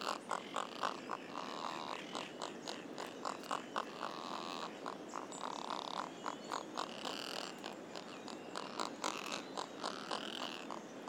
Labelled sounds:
Brown Noddy (Anous stolidus)
- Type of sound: call